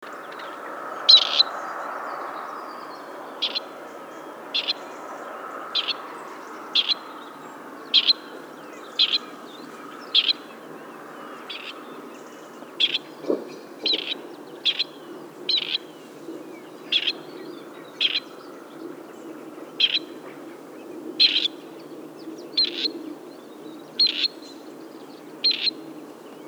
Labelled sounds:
Grey Partridge (Perdix perdix)
- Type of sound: song
- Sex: male
- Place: Favières, Somme, Picardy, France
- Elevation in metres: 0
- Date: 1999-11-30 09:30